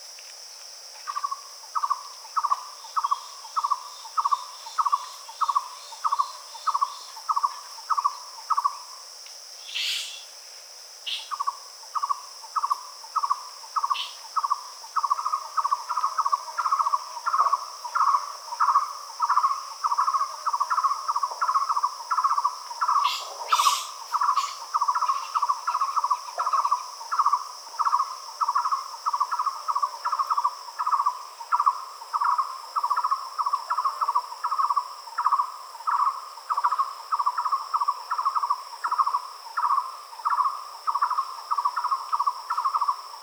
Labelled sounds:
Blue-throated Barbet (Psilopogon asiaticus)
- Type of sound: song
- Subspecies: davisoni
- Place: Huai Mae Phriang (near Huai Mae Priang), Kaeng Krachan District, Phetchaburi, Thailand
- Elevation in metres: 900
- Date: 2024-03-17 10:29